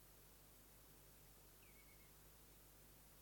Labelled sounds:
Common Redshank (Tringa totanus)
- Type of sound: nocturnal flight call
- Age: adult
- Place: Rùm, Highland Council, Scotland, United Kingdom
- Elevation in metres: 10
- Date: 2021-04-25 00:22